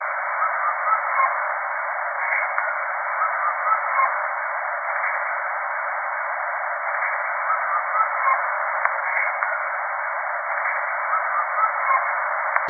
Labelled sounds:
Indian Cuckoo (Cuculus micropterus)
- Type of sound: song
- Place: Lao Cai, Vietnam
- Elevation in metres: 160
- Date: 2009-04-06 07:30